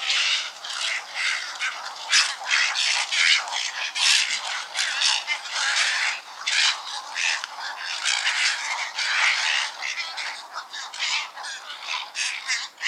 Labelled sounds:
Western Cattle Egret (Bubulcus ibis)
- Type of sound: call